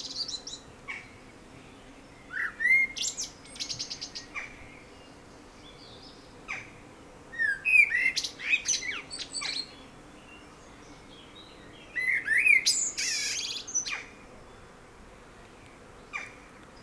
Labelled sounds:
Common Blackbird (Turdus merula)
- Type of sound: song